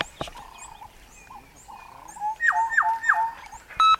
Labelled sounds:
Tropical Boubou (Laniarius major)
- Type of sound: song
- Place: Lake Mburo National Park, Uganda
- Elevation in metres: 1300
- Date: 2013-02-16 08:30